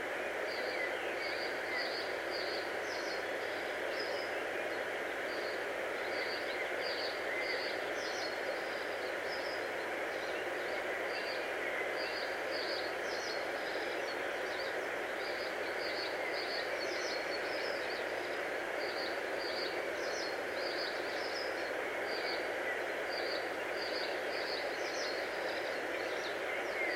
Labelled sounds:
Common Reed Bunting (Emberiza schoeniclus)
- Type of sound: song